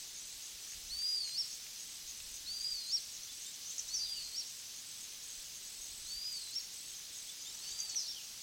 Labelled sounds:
Double-toothed Kite (Harpagus bidentatus)
- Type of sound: flight call
- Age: juvenile
- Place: Palmeirante - Tocantins State, Brazil
- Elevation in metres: 200
- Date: 2013-03-04 09:00